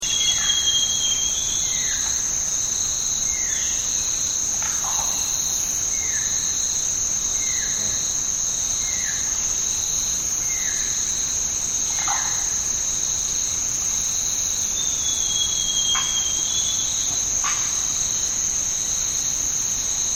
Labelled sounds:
Amazonian Grosbeak (Cyanoloxia rothschildii)
- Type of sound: song
- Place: Sachavacayoc Lodge, Tambopata, Peru
- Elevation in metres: 270
- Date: 2003-10-12 8:15